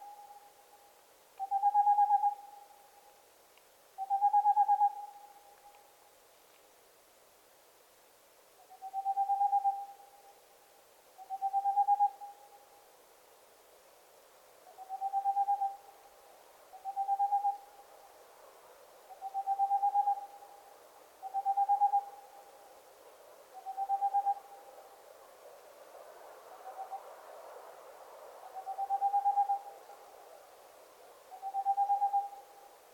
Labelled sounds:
Boreal Owl (Aegolius funereus)
- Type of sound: song